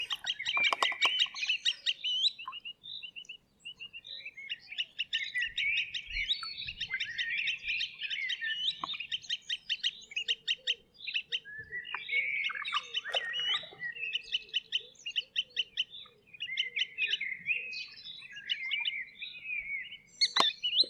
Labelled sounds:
Green Sandpiper (Tringa ochropus)
- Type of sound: call, song
- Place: Dahme-Spreewald (near Heidesee), Brandenburg, Germany
- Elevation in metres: 40
- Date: 2021-05-10 20:24